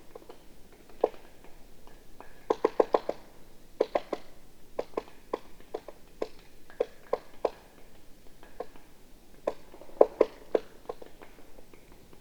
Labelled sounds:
Great Spotted Woodpecker (Dendrocopos major)